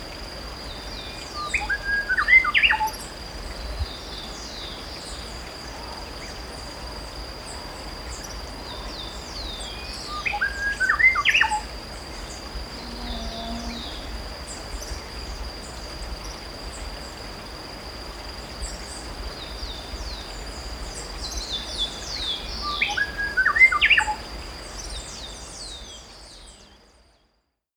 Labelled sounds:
Whiskered Wren (Pheugopedius mystacalis)
- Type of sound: song
- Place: Ukuku Rural Lodge, Juntas, Ibague, Tolima, Colombia @ (4.5585, -75.3275), Colombia
- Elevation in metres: 1900
- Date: 2020-07-10 17:30